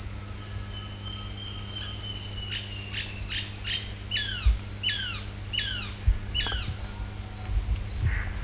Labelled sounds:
Ochre-bellied Flycatcher (Mionectes oleagineus)
- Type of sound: call
- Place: Pantiacolla Lodge, Madre de Dios, Peru
- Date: 2001-10-09
- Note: single series of call notes. Habitat: Evergreen lowland forest, Terra firme forest. Ref: PC12B556